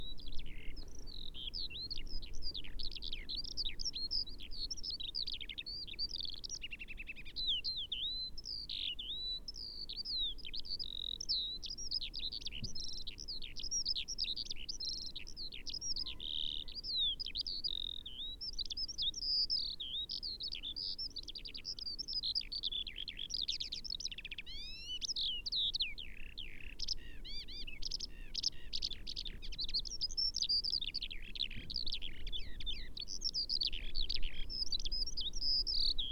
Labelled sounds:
Eurasian Skylark (Alauda arvensis)
- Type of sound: song
- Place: Ryedale District (near West Lutton), North Yorkshire, England, United Kingdom
- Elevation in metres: 90
- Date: 2016-03-06 08:58